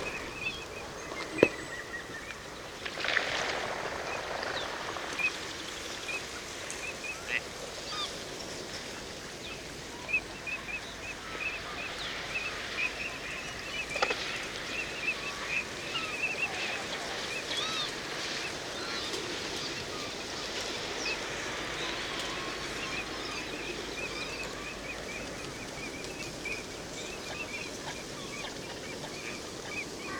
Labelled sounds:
Eurasian Teal (Anas crecca)
- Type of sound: flight call